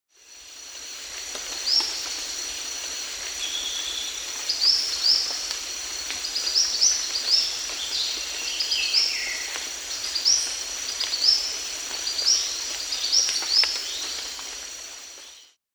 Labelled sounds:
Northern Tufted Flycatcher (Mitrephanes phaeocercus)
- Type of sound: song
- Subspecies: berlepschi
- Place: Esmeraldas: Playa de Oro, village and vicinity, Río Santiago, Ecuador
- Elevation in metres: 150